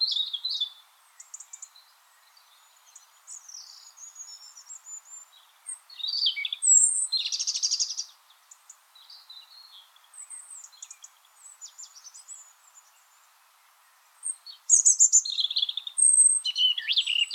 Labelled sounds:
European Robin (Erithacus rubecula)
- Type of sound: song